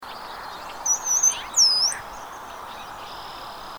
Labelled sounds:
Brown-headed Cowbird (Molothrus ater)